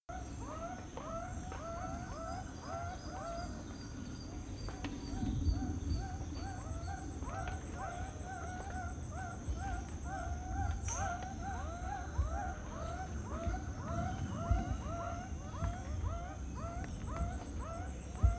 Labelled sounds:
Black-tailed Trogon (Trogon melanurus)
- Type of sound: song
- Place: Montaña de los Navas, Tolú, Sucre, Colombia
- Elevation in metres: 40
- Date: 2009-05-13